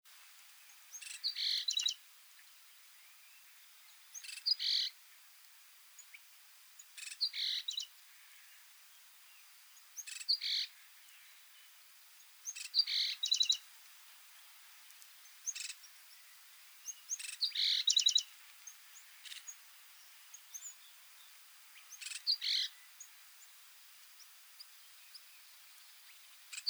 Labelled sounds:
Black-throated Sparrow (Amphispiza bilineata)
- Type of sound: song
- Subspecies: deserticola
- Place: San Bernardino National Wildlife Refuge, Cochise County, Arizona, United States
- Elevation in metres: 1100
- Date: 2011-08-03 09:22
- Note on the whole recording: I have no idea what goes on with this bird; is there a second bird here (I didn't note it at the time, but I may not have realized), is it shifting into a more rapid delivery pattern, what is this song type, quite different from most?